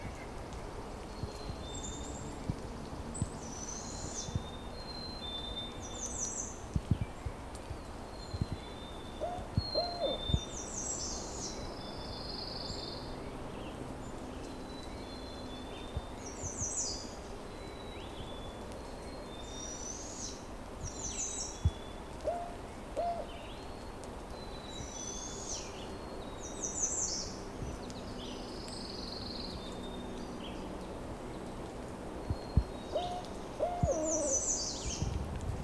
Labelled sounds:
Barred Owl (Strix varia)
- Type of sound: begging call, call
- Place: Sudbury, Middlesex, Massachusetts, United States
- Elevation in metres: 130
- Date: 2015-05-22 07:30